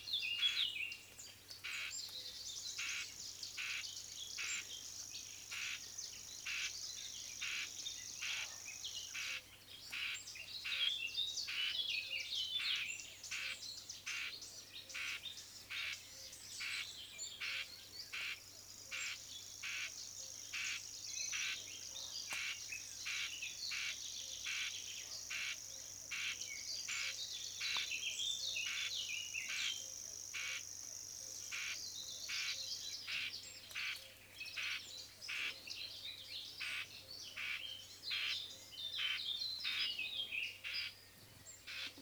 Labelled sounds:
Common Whitethroat (Curruca communis)
- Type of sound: alarm call